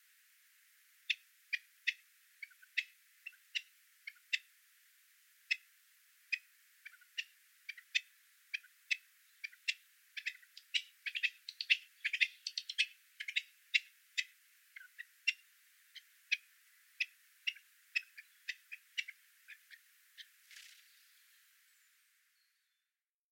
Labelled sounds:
Rock Partridge (Alectoris graeca)
- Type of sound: song